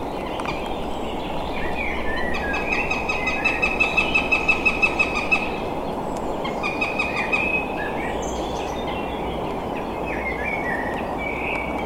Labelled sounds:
Northern Goshawk (Accipiter gentilis)
- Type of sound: call